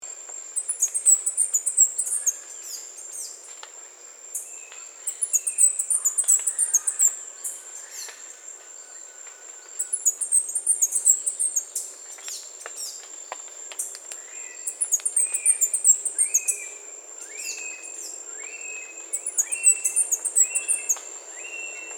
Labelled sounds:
Orange-billed Sparrow (Arremon aurantiirostris)
- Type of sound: song
- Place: Achiote Road, Colón, Panama
- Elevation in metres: 50
- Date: 2009-03-25 08:00